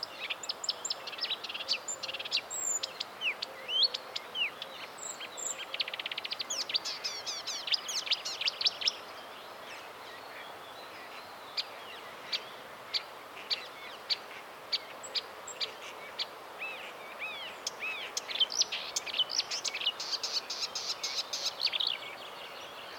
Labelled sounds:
Marsh Warbler (Acrocephalus palustris)
- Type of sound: song